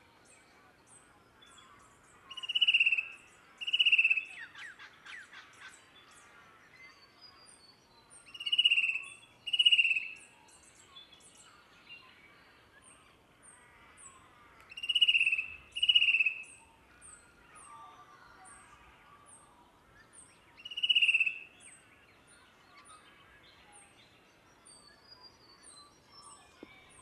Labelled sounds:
Fan-tailed Cuckoo (Cacomantis flabelliformis)
- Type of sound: song